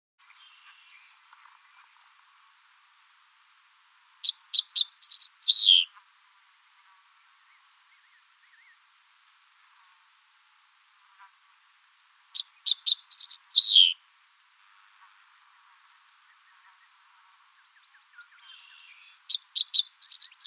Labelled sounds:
Dickcissel (Spiza americana)
- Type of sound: song
- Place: Anahuac, Chambers County, Texas, United States
- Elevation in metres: 0
- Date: 2018-05-21
- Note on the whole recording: 1000 hz high pass filter and volume maximized